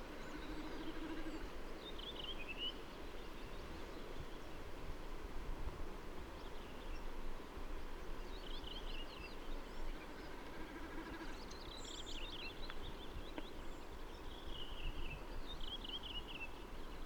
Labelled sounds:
Common Snipe (Gallinago gallinago)